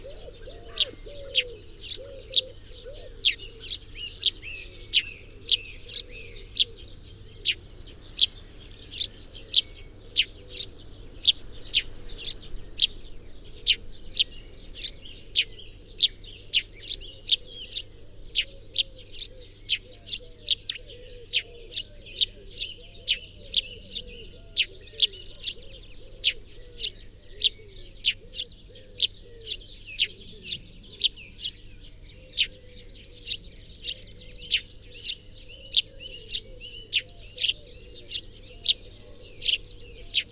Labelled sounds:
Eurasian Tree Sparrow (Passer montanus)
- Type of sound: call
- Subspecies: montanus
- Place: Ryedale District (near Helperthorpe), North Yorkshire, England, United Kingdom
- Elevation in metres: 80
- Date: 2018-04-25 04:27
- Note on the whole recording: Tree sparrow call ... song ..? not filtered ... parabolic ... background noise